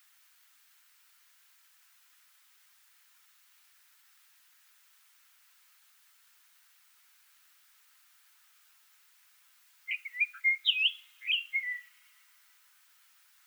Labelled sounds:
Scott's Oriole (Icterus parisorum)
- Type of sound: song